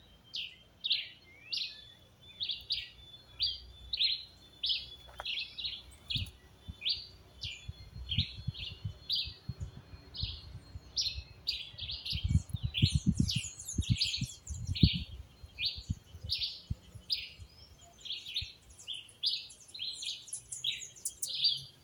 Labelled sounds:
Yellow-green Vireo (Vireo flavoviridis)
- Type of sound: song